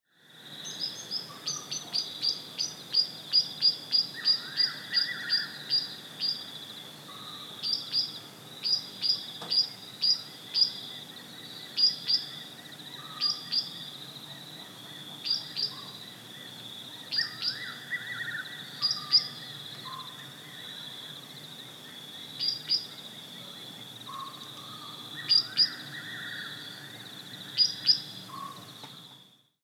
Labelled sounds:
Three-banded Plover (Charadrius tricollaris)
- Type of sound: call
- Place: Manyeleti Game Reserve, South Africa
- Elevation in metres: 360
- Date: 2023-08-30 21:00